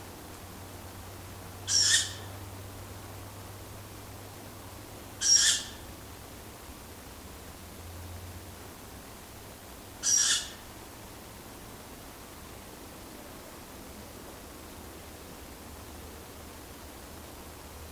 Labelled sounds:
Tawny Owl (Strix aluco)
- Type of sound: begging call